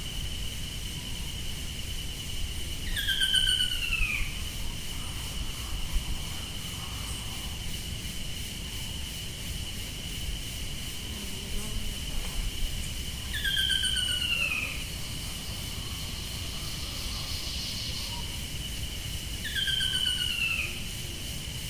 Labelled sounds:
Buff-throated Foliage-gleaner (Automolus ochrolaemus)
- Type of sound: song